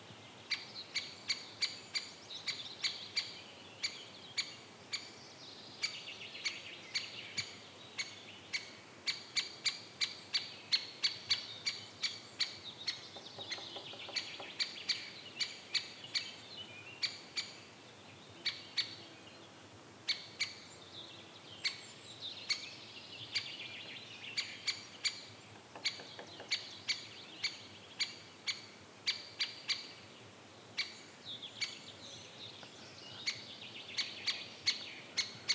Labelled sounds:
Great Spotted Woodpecker (Dendrocopos major)
- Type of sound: call
- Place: Gmina Białowieża (near Czerlonka), hajnowski, podlaskie, Poland
- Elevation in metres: 180
- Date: 2019-06-02 08:00